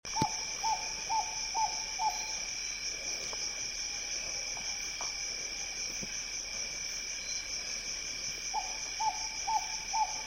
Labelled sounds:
Rainforest Scops Owl (Otus rutilus)
- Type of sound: call
- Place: Montagne d'Ambre National Park, Madagascar
- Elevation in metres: 1100
- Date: 2015-12-13 19:30
- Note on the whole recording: Amber Mt birds seem to have a distinct dialect to those further south, the call seems deeper and slower